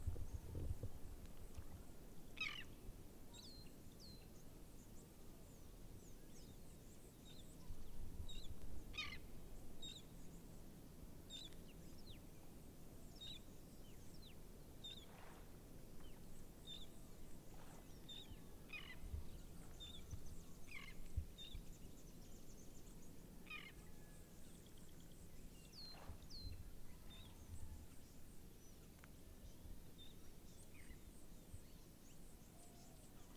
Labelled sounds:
Royal Tern (Thalasseus maximus)
- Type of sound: call, flight call, song, subsong
- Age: adult, juvenile
- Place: Bolivar (near Bolívar), Muisne, Esmeraldas, Ecuador
- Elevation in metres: 0
- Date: 2020-10-31 06:30
- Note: 2 individuals, adult song/flight call (first) then juvenile flying behind responding with the 2nd call type. Recorded in wav format using a Huawei Mate 20p Lite + Rhode Video MicMe microphone and Rec Forge II app